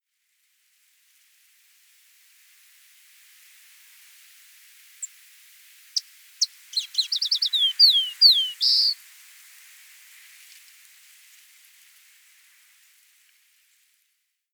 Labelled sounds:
Rufous-collared Sparrow (Zonotrichia capensis)
- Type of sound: call
- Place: Parque Provincial Aconcagua - Oriente de la Entrada, Argentina
- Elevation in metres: 2900
- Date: 2019-12-27 06:30
- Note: This species was observed in the same site in the morning